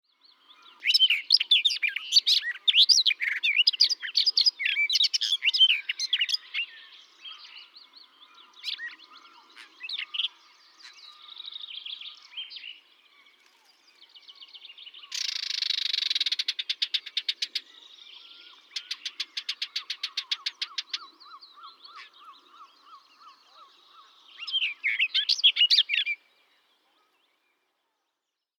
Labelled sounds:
Barred Warbler (Curruca nisoria)
- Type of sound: call, song
- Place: Stora Karlsö, Gotland, Sweden
- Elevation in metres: 30
- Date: 2019-06-04 15:47